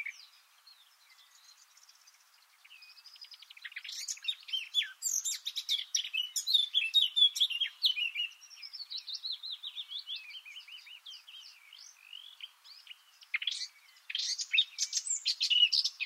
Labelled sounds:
Eurasian Blackcap (Sylvia atricapilla)
- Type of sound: song